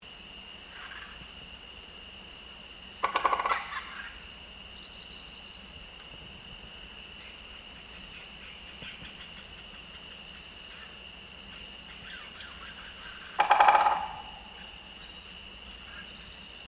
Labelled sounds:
Crimson-crested Woodpecker (Campephilus melanoleucos)
- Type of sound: drumming
- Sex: male
- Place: Cristalino Jungle Lodge-grounds, Alta Floresta, Mato Grosso, Brazil
- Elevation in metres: 240
- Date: 2018-08-16 08:00
- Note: About 100ft away in tropical deciduous forest